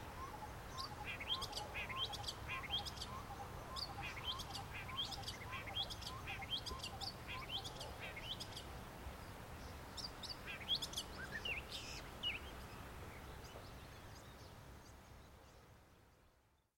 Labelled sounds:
Southern Fiscal (Lanius collaris)